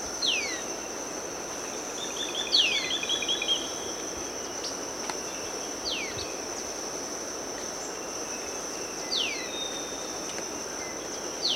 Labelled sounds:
Scarlet-rumped Cacique (Cacicus microrhynchus)
- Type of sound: song